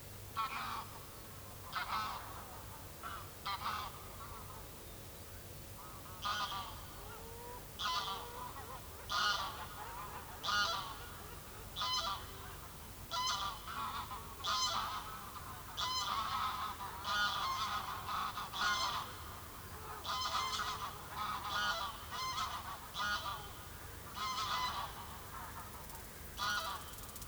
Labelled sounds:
Greylag Goose (Anser anser)
- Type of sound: call
- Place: Suedsee, Laupheim, Biberach, Tübingen, Baden-Württemberg, Germany
- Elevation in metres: 500
- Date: 2023-05-21 04:00